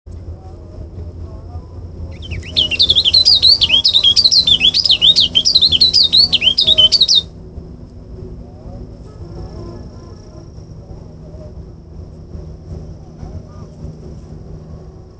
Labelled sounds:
Rufous-vented Grass Babbler (Laticilla burnesii)
- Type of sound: song
- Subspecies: burnesii
- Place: Harike, Punjab, India
- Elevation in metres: 217
- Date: 2012-12-20 16:57